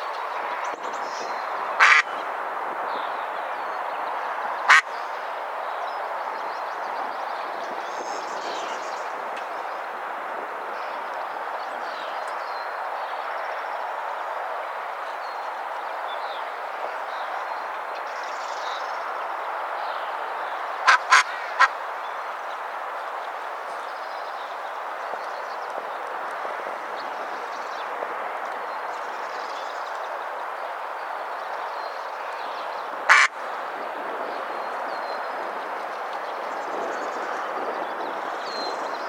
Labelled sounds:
Mallard (Anas platyrhynchos)
- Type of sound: call